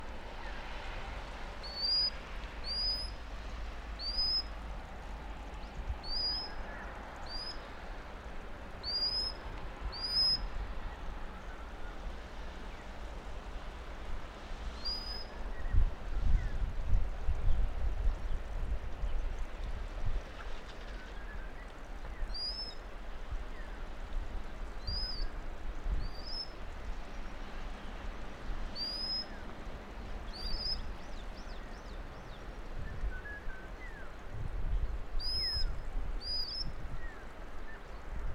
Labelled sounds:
Common Sandpiper (Actitis hypoleucos)
- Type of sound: call
- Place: Sunchang, Jeollabuk-do, South Korea
- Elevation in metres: 150
- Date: 2020-05-19 09:00